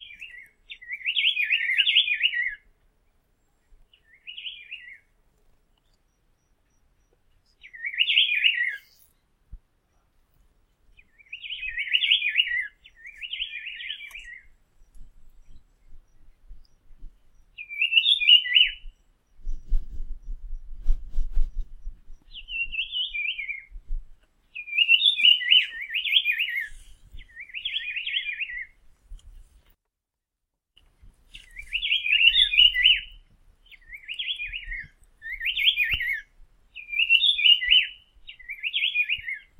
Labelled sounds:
Brown-cheeked Fulvetta (Alcippe poioicephala)
- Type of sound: song
- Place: Bansongnok, Kaengkrachan, Thailand
- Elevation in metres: 100
- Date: 2012-12-01 07:30